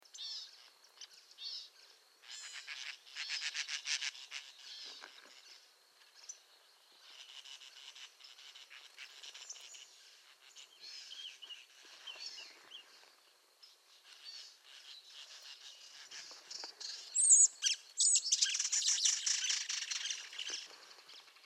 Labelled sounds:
Black-capped Gnatcatcher (Polioptila nigriceps)
- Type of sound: call, song
- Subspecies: restricta
- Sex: male, uncertain
- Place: Leslie Canyon National Wildlife Refuge, Cochise County, Arizona, United States
- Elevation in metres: 1400
- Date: 2020-08-23 07:47
- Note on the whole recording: four gnatcatchers, three Black-capped and perhaps a Black-tailed (but in tail moult that makes it harder), which also vocalizes, e.g, ? after 1:52; from the Black-capped, some very interesting complex song; some bad mic handling by me while I was trying to look at the birds; low in desert scrub